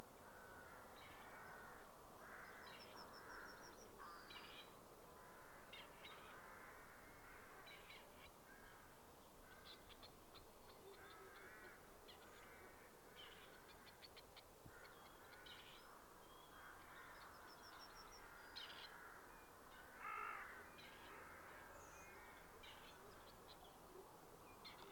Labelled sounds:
Grey Partridge (Perdix perdix)
- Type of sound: alarm call, call
- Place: Arrondissement d'Abbeville (near Oneux), Somme, Hauts-de-France, France
- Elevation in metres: 60
- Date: 2021-03-09 18:37